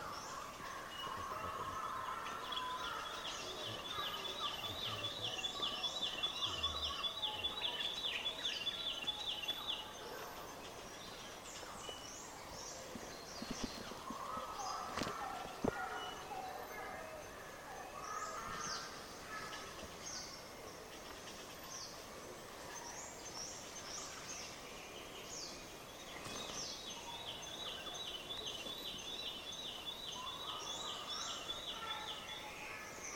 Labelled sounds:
Green-backed Gerygone (Gerygone chloronota)
- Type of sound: song